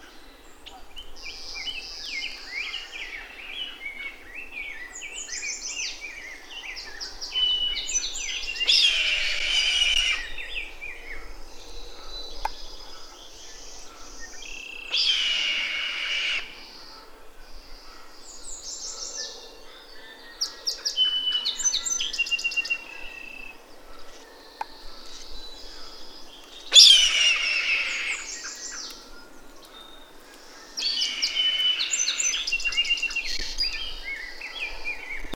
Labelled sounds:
Red-tailed Hawk (Buteo jamaicensis)
- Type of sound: call